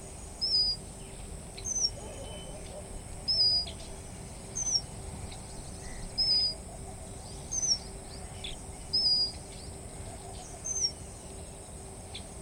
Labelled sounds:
Red Avadavat (Amandava amandava)
- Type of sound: call